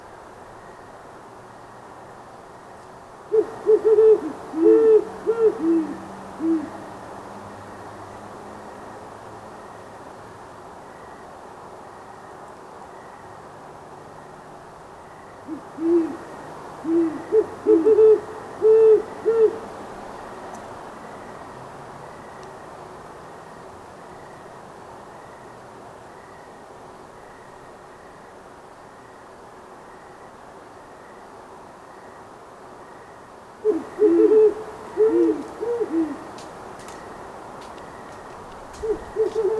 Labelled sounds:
Great Horned Owl (Bubo virginianus)
- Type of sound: song
- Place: Lafayette, Boulder County, Colorado, United States
- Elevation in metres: 1600
- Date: 2015-10-25 18:42
- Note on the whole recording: Male and female Great Horned Owls duetting. (Male call lower-pitched, few syllables; female call higher-pitched, more syllables.)